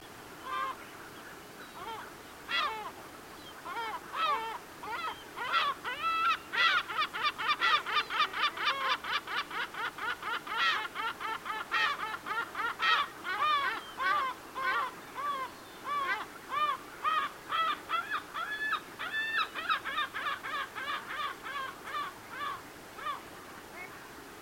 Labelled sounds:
European Herring Gull (Larus argentatus)
- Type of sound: call
- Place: Vuurtoren (near De Cocksdorp), Texel, Noord-Holland, Netherlands
- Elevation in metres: 10
- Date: 2018-08-18 05:40